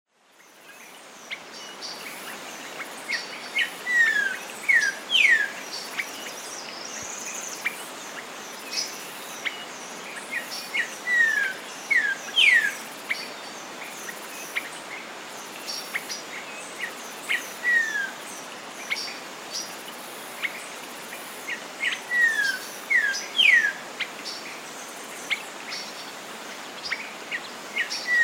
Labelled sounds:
Blue-grey Saltator (Saltator coerulescens)
- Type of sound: song
- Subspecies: azarae
- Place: Parque Nacional Podocarpus, Bombuscaro, Zamora Chinchipe, Ecuador
- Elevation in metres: 1000
- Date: 2003-11-19 07:00